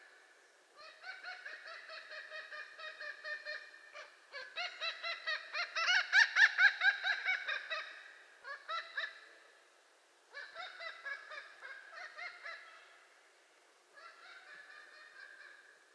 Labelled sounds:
Thick-billed Parrot (Rhynchopsitta pachyrhyncha)
- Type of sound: call